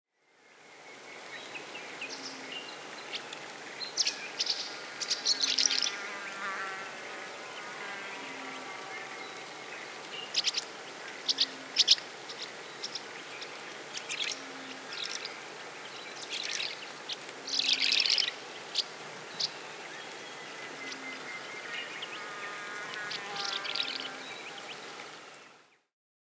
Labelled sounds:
Tree Martin (Petrochelidon nigricans)
- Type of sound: call, song
- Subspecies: nigricans
- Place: Lune River, Huon Valley Council, Tasmania, Australia
- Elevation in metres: 50
- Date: 2020-11-18 19:00